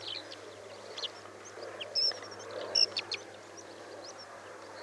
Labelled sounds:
Eurasian Skylark (Alauda arvensis)
- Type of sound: call, flight call
- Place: Saint-Quentin-en-Tourmont, Somme, Picardy, France
- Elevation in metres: 10
- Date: 2020-10-17 07:30